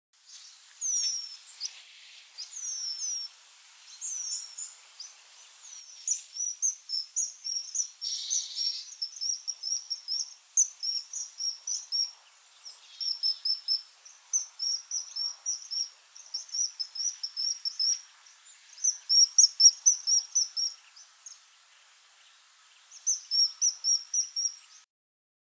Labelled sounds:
Eurasian Penduline Tit (Remiz pendulinus)
- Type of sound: call
- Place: Zellsee S, Weilheim-Schongau (near Wessobrunn), Oberbayern, Bayern, Germany
- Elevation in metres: 600
- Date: 2019-10-18 09:20
- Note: in the reed at least two birds call. In this recording only until 00:05. The other bigger part from 00:06 is filled by Common Kingfisher calls